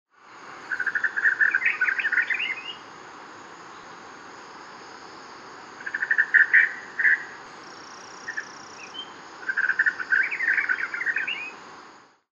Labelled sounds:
Little Greenbul (Eurillas virens)
- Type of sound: song
- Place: East Usambara lowland forest, Tanga, Tanzania
- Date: 2019-11-03 16:30